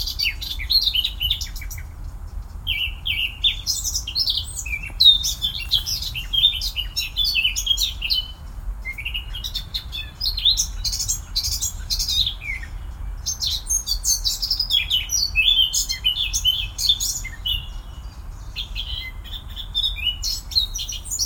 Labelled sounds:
Eurasian Blackcap (Sylvia atricapilla)
- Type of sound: song